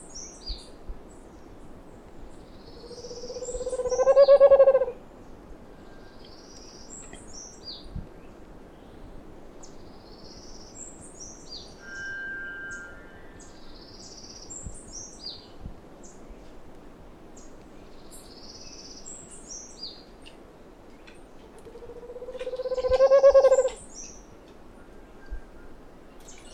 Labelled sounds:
Scaled Antpitta (Grallaria guatimalensis)
- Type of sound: song
- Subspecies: roraimae
- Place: Caracaraí, Roraima, Brazil
- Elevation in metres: 1200
- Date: 2016-01-31 08:00